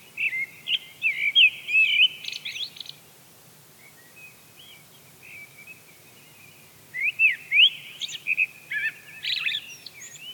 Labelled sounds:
Common Blackbird (Turdus merula)
- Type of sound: song